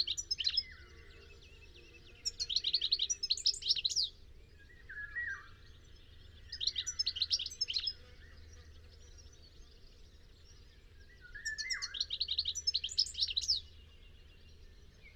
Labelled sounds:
European Goldfinch (Carduelis carduelis)
- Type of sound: song